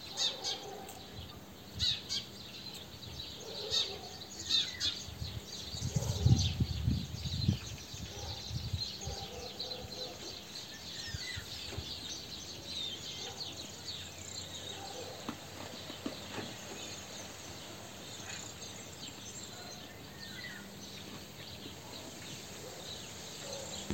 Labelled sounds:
Spotless Starling (Sturnus unicolor)
- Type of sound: call